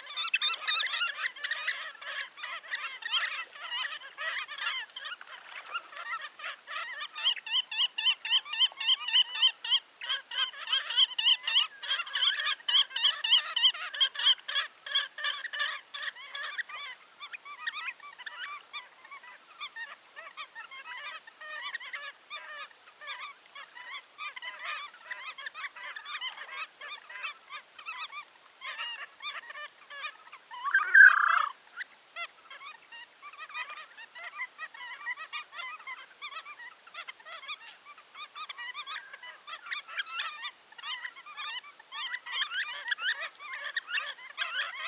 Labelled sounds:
Hooded Grebe (Podiceps gallardoi)